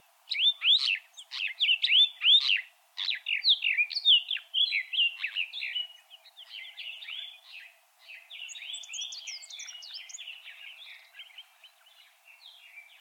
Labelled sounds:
Mountain Wheatear (Myrmecocichla monticola)
- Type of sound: call
- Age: adult
- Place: Emthanjeni Local Municipality, Bo-Karoo, Northern Cape, South Africa
- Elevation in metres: 1400
- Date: 2020-10-17 05:30
- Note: Calling amongst koppies in Karoo